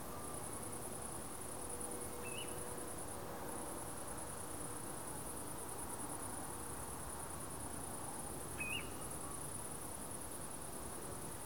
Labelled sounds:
Common Ringed Plover (Charadrius hiaticula)
- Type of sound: call, flight call, nocturnal flight call
- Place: Arrondissement de la Rochelle (near Saint-Xandre), Charente-Maritime, Nouvelle-Aquitaine, France
- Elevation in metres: 20
- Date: 2023-09-03 01:37